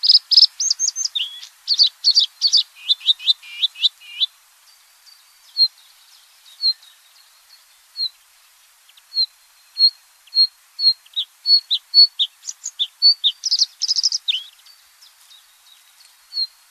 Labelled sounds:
Bluethroat (Luscinia svecica)
- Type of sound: song